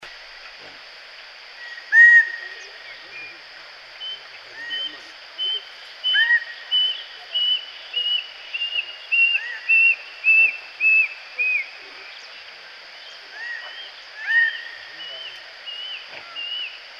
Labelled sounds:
Lesser Bird-of-paradise (Paradisaea minor)
- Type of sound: call
- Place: Anji Valley nr Mt Hagen Enga province, Papua New Guinea
- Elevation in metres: 2000
- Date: 2007-07-03 08:27
- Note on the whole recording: Same individual(s) as just uploaded